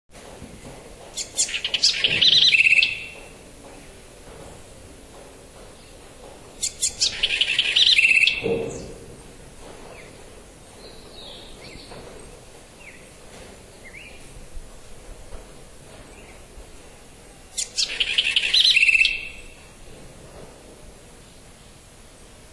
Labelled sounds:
House Wren (Troglodytes aedon)
- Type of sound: song
- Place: Salto . Colonia Rubio, Uruguay
- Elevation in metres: 100
- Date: 2016-01-15 11:30